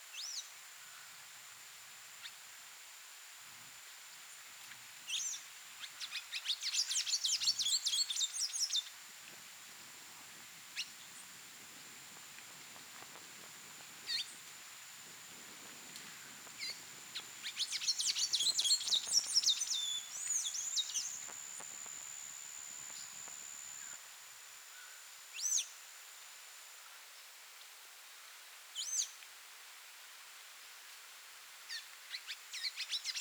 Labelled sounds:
Blue-grey Tanager (Thraupis episcopus)